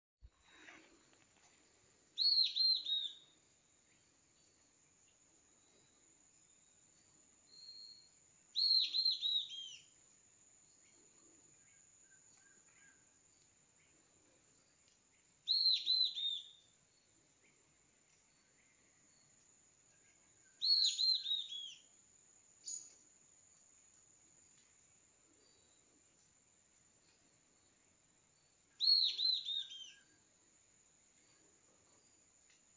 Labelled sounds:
Euler's Flycatcher (Lathrotriccus euleri)
- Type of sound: song
- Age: adult
- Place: Yavari (near Santa Rosa de Yavarí), Mariscal Ramón Castilla, Loreto, Peru
- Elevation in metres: 70
- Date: 2022-09-02 15:30
- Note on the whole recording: Se encontró un individuos de esta especie a la altura del tercio medio del sotobosque, al borde del sendero (Trocha) que conduce al Lago Piraña, en el área boscosa de Igapó de la reserva natural Gamboa